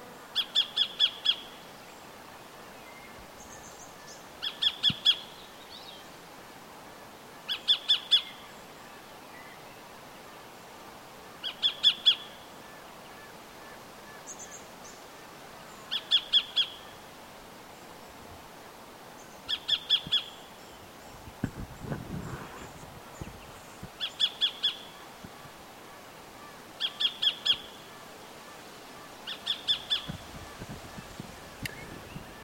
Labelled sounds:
Sacred Kingfisher (Todiramphus sanctus)
- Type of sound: song